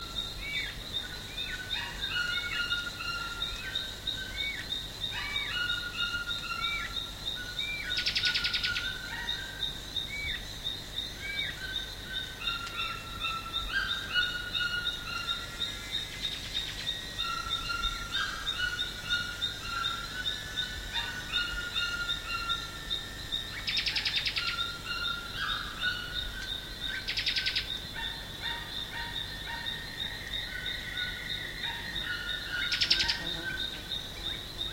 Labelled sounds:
Bluish-slate Antshrike (Thamnomanes schistogynus)
- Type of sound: call
- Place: Rio Ipiri-Santa Elena confluence (Altamachi), Cochabamba Department, Bolivia
- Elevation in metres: 700
- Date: 2004-09-25 08:47
- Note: Two birds in understory of semi-humid Andean foothill forest